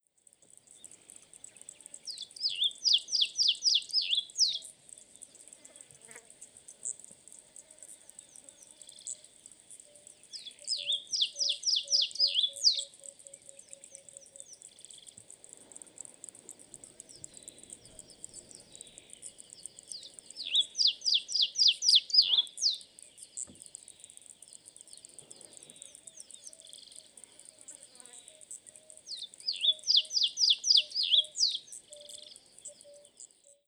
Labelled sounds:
Golden-breasted Bunting (Emberiza flaviventris)
- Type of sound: song
- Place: Hluhluwe-iMfolozi Park, South Africa
- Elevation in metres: 150
- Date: 2017-03-08 14:26